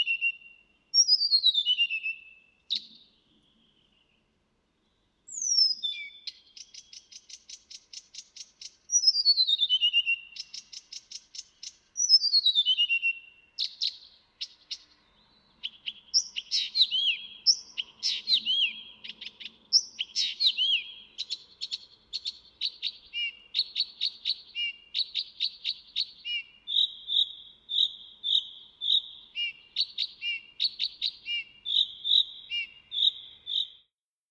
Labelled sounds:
Blyth's Reed Warbler (Acrocephalus dumetorum)
- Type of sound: song